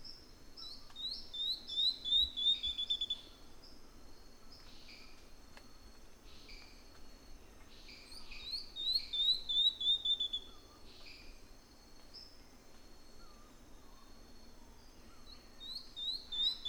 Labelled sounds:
Dusky Leaftosser (Sclerurus obscurior)
- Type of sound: song